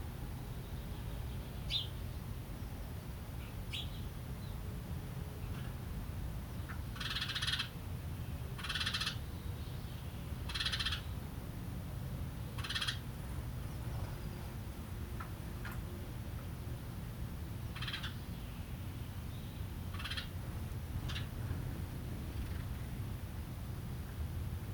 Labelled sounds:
House Sparrow (Passer domesticus)
- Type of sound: call
- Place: Arnhem, Arnhem, Gelderland, Netherlands
- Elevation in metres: 10
- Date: 2015-07-09 06:30